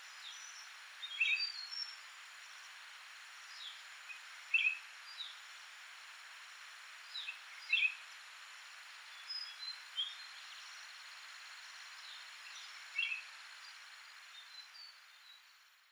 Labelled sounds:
Blue-winged Leafbird (Chloropsis moluccensis)
- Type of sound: call